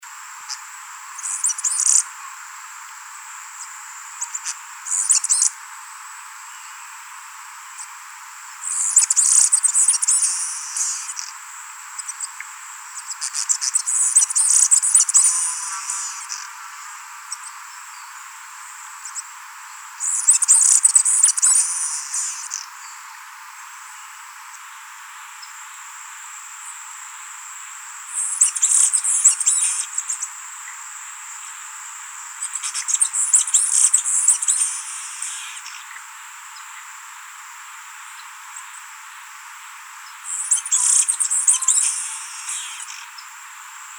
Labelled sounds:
Slaty Finch (Haplospiza rustica)
- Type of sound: song
- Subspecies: rustica
- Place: AM Ecuador Pichincha: Tandayapa ridge 3 km SSW Tandayapa
- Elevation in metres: 2250
- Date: 1998-05-17